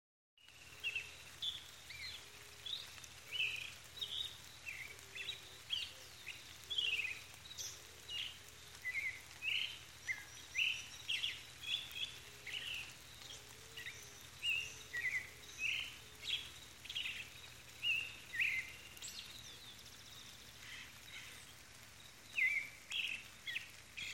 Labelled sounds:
Austral Thrush (Turdus falcklandii)
- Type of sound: song
- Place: Villarino, Buenos Aires, Argentina
- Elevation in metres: 10
- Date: 2020-01-08 07:30
- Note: Voice recorded in Laguna La Salada Reserve, Pedro Luro. Is it a Turdus falcklandii or T. amarochaulinus?